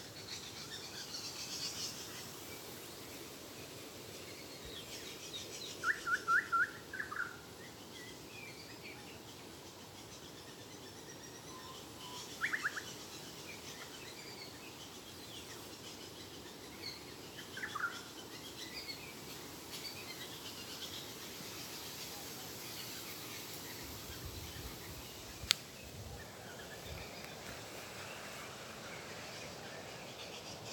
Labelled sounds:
Spangled Drongo (Dicrurus bracteatus)